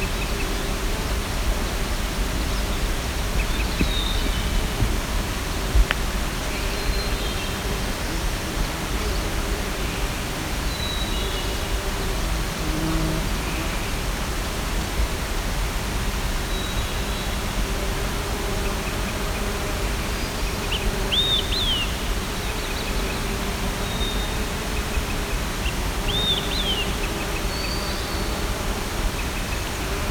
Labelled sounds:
Olive-sided Flycatcher (Contopus cooperi)